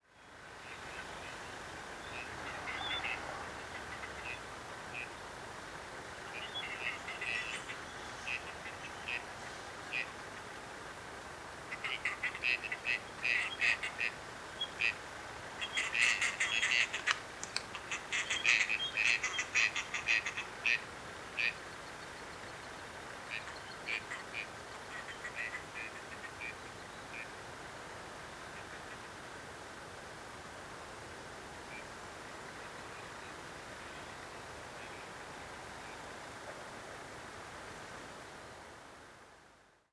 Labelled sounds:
Gadwall (Mareca strepera)
- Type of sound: flight call
- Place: Castro Marim, Castro Marim, Faro, Portugal
- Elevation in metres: 30
- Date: 2021-03-04 06:15